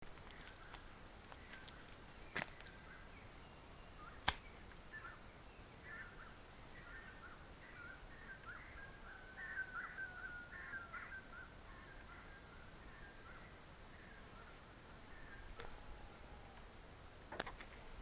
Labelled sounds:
Buffy-crowned Wood Partridge (Dendrortyx leucophrys)
- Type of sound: song
- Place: San Sebastian Colosuca, Departamento de Lempira, Honduras
- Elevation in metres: 1600
- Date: 2017-09-04 10:00
- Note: Separate cut of the same group of birds was uploaded to Macaulay Library